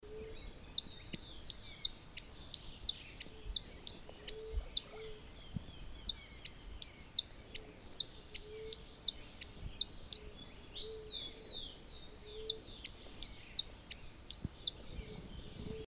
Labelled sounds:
White-vented Violetear (Colibri serrirostris)
- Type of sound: song
- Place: Salta: Gallinato, 1370 m, Argentina
- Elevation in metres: 1370
- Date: 2015-10-31 07:03